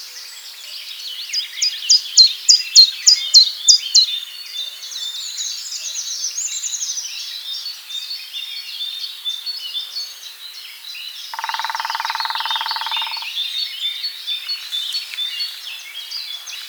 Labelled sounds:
Grey-headed Woodpecker (Picus canus)
- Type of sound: drumming